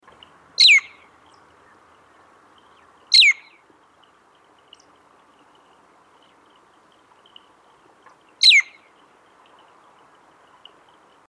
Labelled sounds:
Tawny Antpitta (Grallaria quitensis)
- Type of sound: call
- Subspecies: quitensis
- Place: El Cajas NP, Azuay, Ecuador
- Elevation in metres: 4000
- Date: 2018-04-07